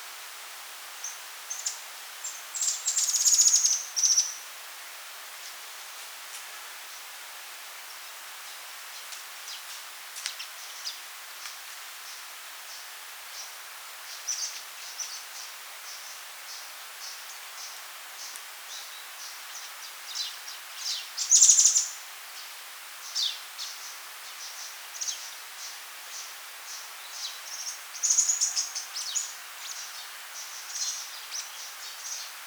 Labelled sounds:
Sri Lanka White-eye (Zosterops ceylonensis)
- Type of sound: call
- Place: Pedro Scout Camp Road, Sri Lanka
- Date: 2022-03-07 12:38